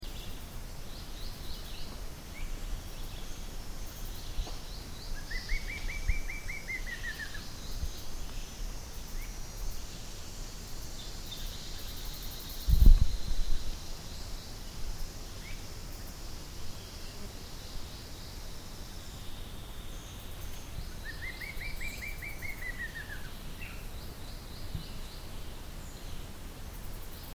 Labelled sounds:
Spot-breasted Antvireo (Dysithamnus stictothorax)
- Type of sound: song
- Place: Morro do Cachorro, Blumenau, Santa Catarina, Brazil
- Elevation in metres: 500
- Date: 2009-01-13